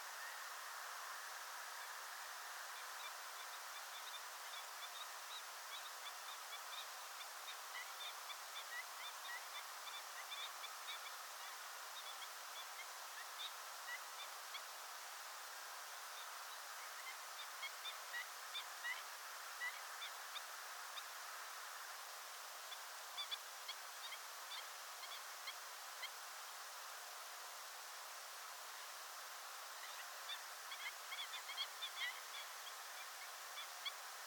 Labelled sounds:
Black-winged Stilt (Himantopus himantopus)
- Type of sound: flight call